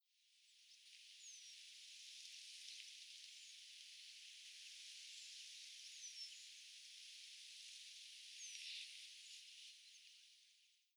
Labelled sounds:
Eurasian Penduline Tit (Remiz pendulinus)
- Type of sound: flight call
- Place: Burgh-Haamstede, Schouwen-Duiveland, Zeeland, Netherlands
- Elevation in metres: 10
- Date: 2021-10-29 08:56